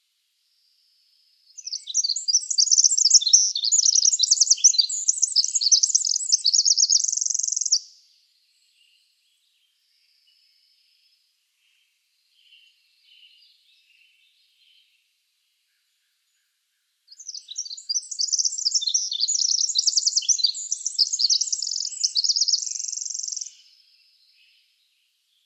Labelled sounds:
Pacific Wren (Troglodytes pacificus)
- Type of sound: song